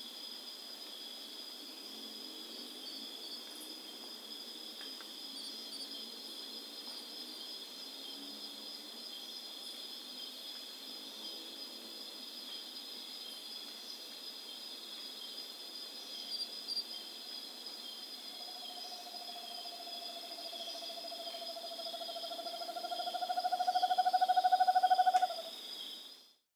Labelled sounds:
Black-capped Screech Owl (Megascops atricapilla)
- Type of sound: song